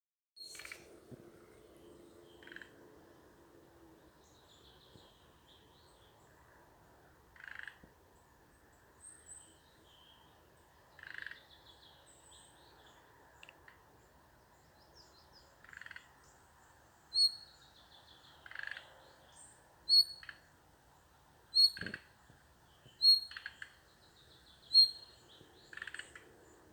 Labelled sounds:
Thrush Nightingale (Luscinia luscinia)
- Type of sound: alarm call
- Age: adult
- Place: Lindholmen, Sweden
- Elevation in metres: 30
- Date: 2020-06-24 06:30